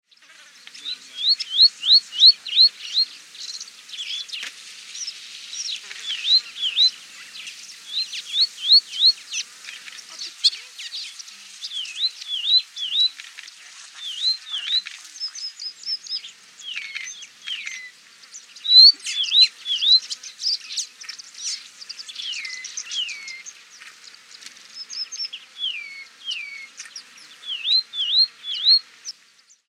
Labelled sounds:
Kalahari Scrub Robin (Cercotrichas paena)
- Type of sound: song
- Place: Suikerbosrand Nature Reserve, Gauteng, South Africa
- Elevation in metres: 1600
- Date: 2017-10-01 11:30